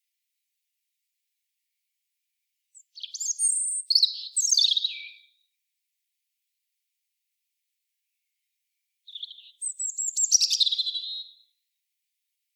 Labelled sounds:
European Robin (Erithacus rubecula)
- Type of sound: song